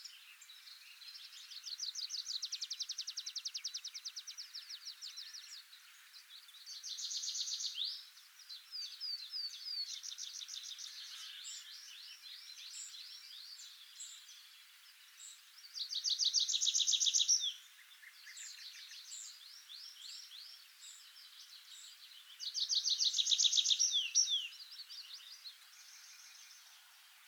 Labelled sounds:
Tree Pipit (Anthus trivialis)
- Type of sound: song